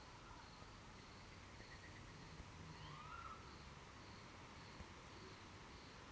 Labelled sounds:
Northern Lapwing (Vanellus vanellus)
- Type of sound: nocturnal flight call
- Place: Waltenheim, Haut-Rhin, Grand Est, France
- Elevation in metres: 280
- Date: 2020-05-18 22:48
- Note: Reminds me of a Lapwing. I'd be grateful if anyone could give his thougts on this one. Thanks